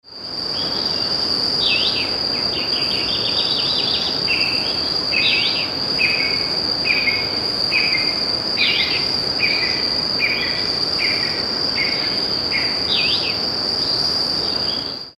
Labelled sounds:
Great Rufous Woodcreeper (Xiphocolaptes major)
- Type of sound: song
- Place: Jujuy: PN Calilegua: Aguas Negras, Argentina
- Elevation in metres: 600
- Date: 2000-02-09 06:55